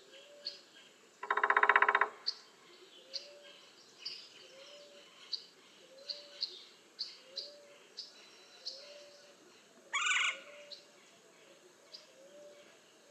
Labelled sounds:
Gila Woodpecker (Melanerpes uropygialis)
- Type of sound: call, drumming, duet
- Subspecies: uropygialis
- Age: adult
- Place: San Bernardino National Wildlife Refuge, Cochise County, Arizona, United States
- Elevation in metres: 1100
- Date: 2020-05-31 07:49
- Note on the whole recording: drumming on a dead, about 4 cm diameter, cottonwood branch, 15 m up, taking off at the end, the final calling not being from that bird, but the duet at 1:16 does involve it; interval shortened at 3:00 for a couple more calls